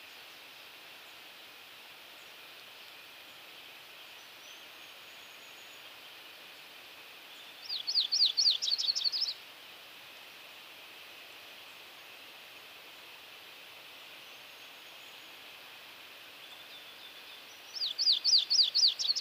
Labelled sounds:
Audubon's Warbler (Setophaga auduboni)
- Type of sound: song